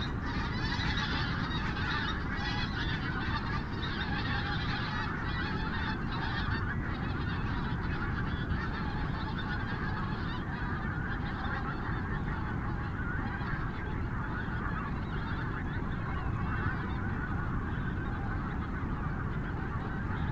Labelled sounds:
Pink-footed Goose (Anser brachyrhynchus)